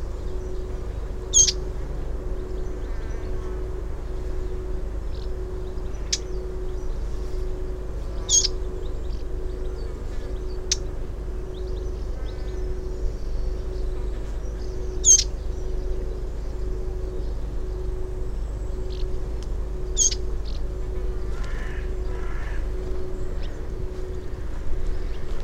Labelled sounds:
Eurasian Blackcap (Sylvia atricapilla)
- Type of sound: call